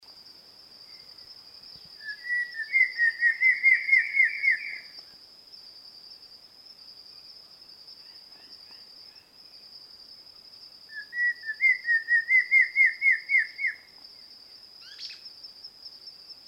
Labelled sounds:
White-browed Antpitta (Hylopezus ochroleucus)
- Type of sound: song
- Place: Araripe National Forest, Crato, Ceará State, Brazil
- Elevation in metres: 800
- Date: 2009-01-27 07:05